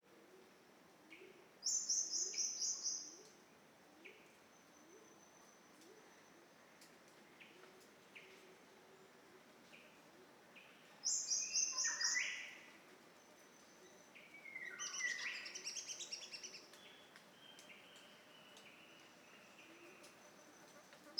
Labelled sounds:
Mistletoebird (Dicaeum hirundinaceum)
- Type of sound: song
- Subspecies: hirundinaceum
- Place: Mona Mona, Mareeba Shire, Queensland, Australia
- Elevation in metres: 460
- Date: 2023-02-09 08:00